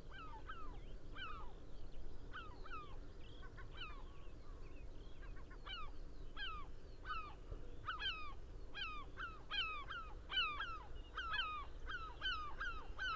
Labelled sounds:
European Herring Gull (Larus argentatus)